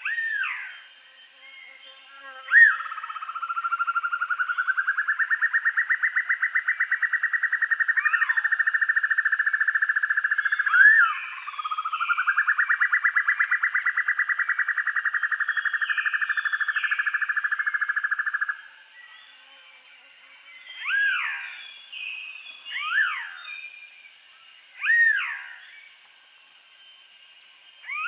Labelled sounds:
Banded Broadbill (Eurylaimus javanicus)